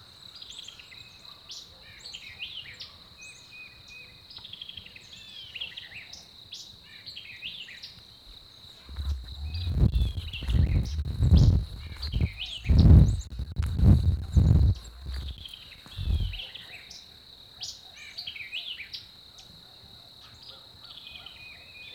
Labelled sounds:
White-eyed Vireo (Vireo griseus)
- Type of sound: call